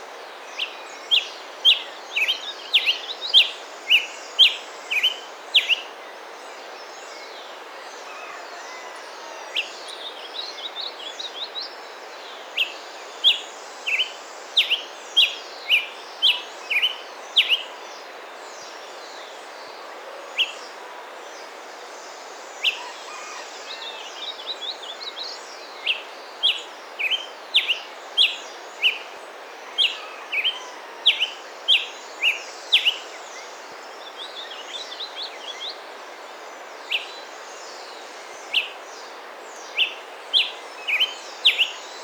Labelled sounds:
Tooth-billed Tanager (Piranga lutea)
- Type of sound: dawn song
- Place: Ukuku Rural Lodge, Juntas, Ibague, Tolima, Colombia @ (4.5585, -75.3275), Colombia
- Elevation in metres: 1900
- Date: 2020-07-17 05:30